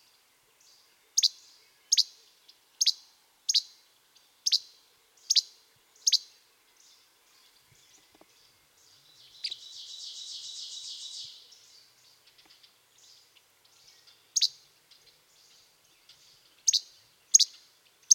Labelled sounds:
Least Flycatcher (Empidonax minimus)